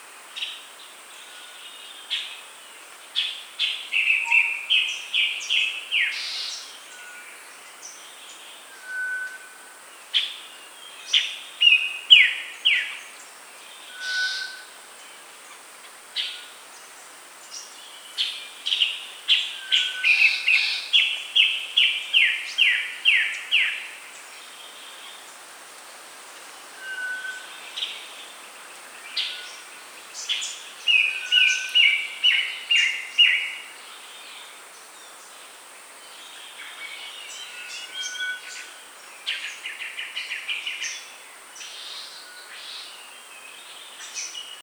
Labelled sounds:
Sharpe's Greenbul (Phyllastrephus alfredi)
- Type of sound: song